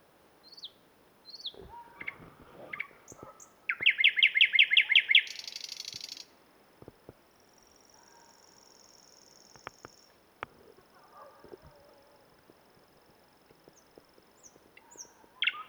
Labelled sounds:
Thrush Nightingale (Luscinia luscinia)
- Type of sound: song